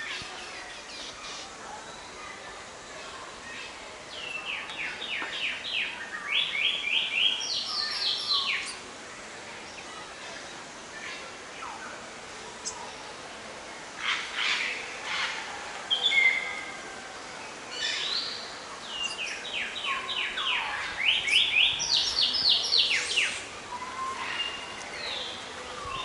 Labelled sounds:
Dohrn's Warbler (Sylvia dohrni)
- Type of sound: song